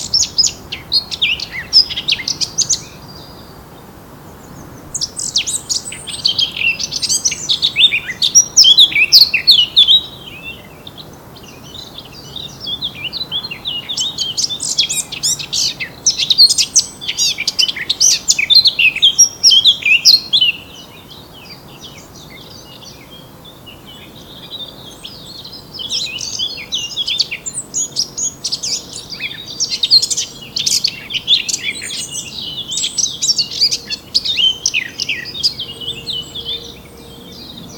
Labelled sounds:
Eurasian Blackcap (Sylvia atricapilla)
- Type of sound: song